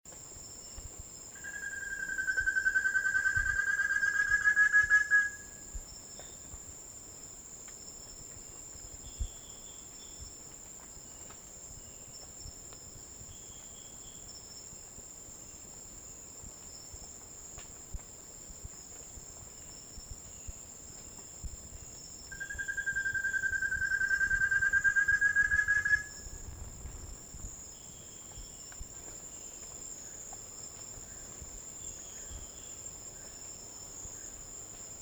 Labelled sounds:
Black-headed Antthrush (Formicarius nigricapillus)
- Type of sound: song
- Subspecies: destructus
- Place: 9.5km NW Pedro Vicente Maldonado, Pichincha, Ecuador
- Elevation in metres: 410
- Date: 1997-07-18 08:30
- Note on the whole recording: Respnse to whistled imitation. Perched on a log <1m up. As it sang, neck was stretched out, tail cocked up, bill barely open